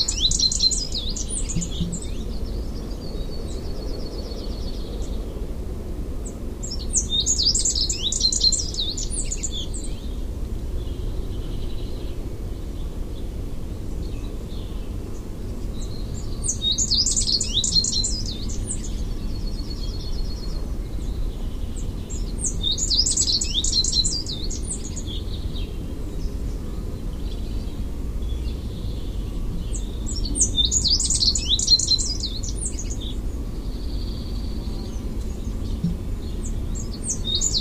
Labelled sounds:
Rock Bunting (Emberiza cia)
- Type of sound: song